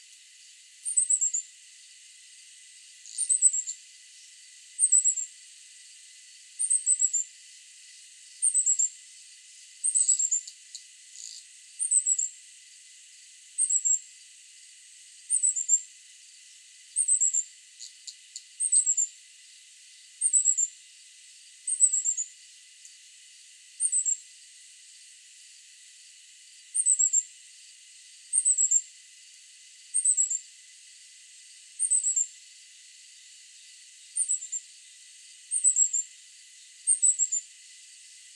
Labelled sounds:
Red-backed Fairywren (Malurus melanocephalus)
- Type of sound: call